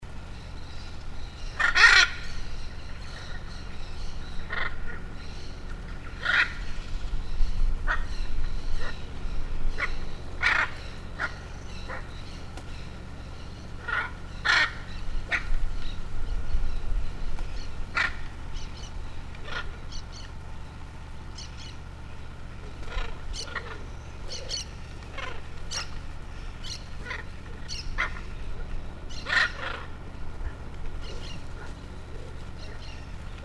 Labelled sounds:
Hyacinth Macaw (Anodorhynchus hyacinthinus)
- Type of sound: call
- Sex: female, male
- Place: Porto Jofre, Mato Grosso, Brazil
- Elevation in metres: 110
- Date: 2013-09-23 06:30
- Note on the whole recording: Two birds (a pair?) playing with each other